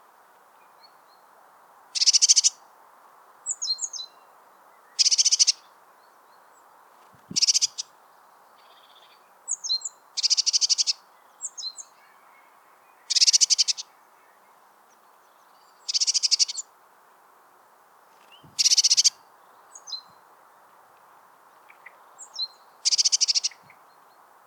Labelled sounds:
Eurasian Blue Tit (Cyanistes caeruleus)
- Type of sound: alarm call